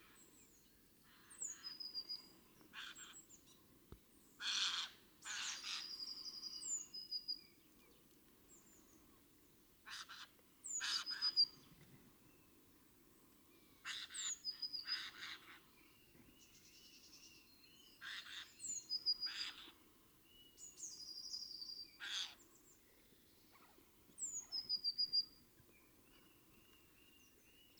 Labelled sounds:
Eurasian Blue Tit (Cyanistes caeruleus)
- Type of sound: song